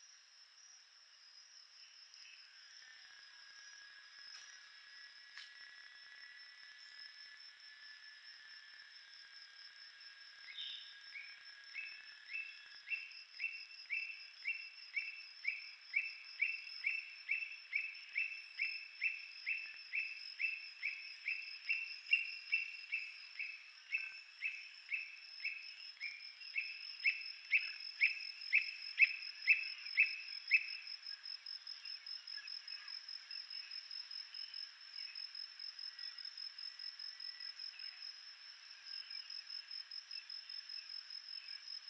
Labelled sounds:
Squirrel Cuckoo (Piaya cayana)
- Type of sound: song